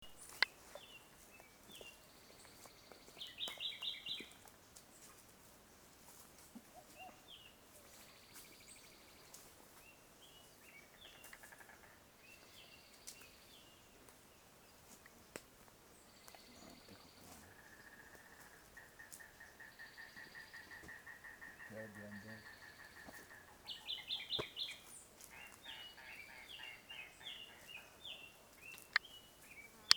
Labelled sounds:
Jamaican Vireo (Vireo modestus)
- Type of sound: song
- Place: Green Castle Estate, Robins Bay, Saint Mary Parish, Jamaica
- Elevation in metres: 70
- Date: 2015-01-16 10:00